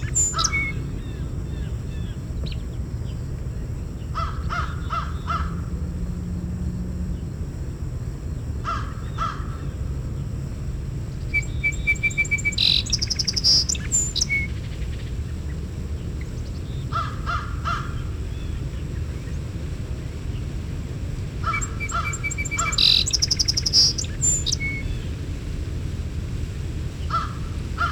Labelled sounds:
Song Sparrow (Melospiza melodia)
- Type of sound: song